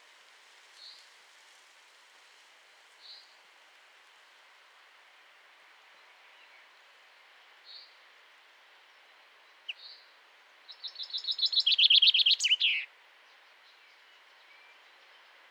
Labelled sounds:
Common Chaffinch (Fringilla coelebs)
- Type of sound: song